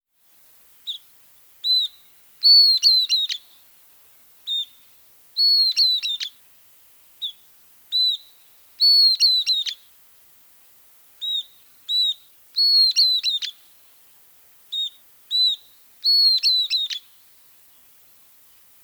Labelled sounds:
Northern Beardless Tyrannulet (Camptostoma imberbe)
- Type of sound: dawn song
- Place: Patagonia Lake SP, Santa Cruz County, Arizona, United States
- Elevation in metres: 1200
- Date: 2022-05-03 05:24